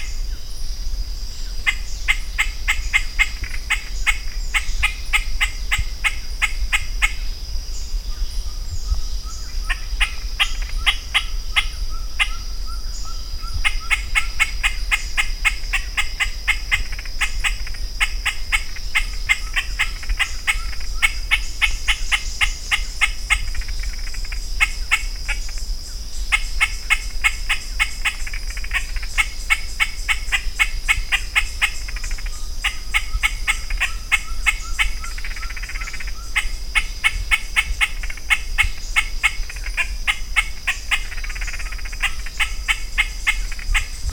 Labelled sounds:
Henna-capped Foliage-gleaner (Clibanornis rectirostris)
- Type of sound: call